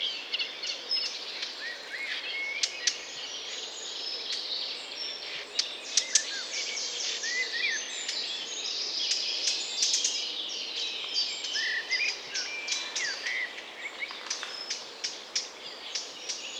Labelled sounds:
Eurasian Blackcap (Sylvia atricapilla)
- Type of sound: call
- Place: Dampierre-en-Yvelines, Yvelines, Île-de-France, France
- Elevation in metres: 100
- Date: 2020-05-14 05:30